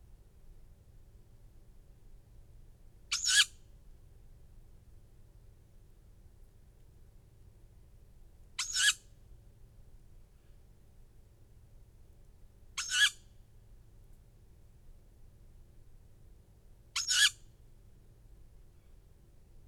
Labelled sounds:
Tawny Owl (Strix aluco)
- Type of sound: call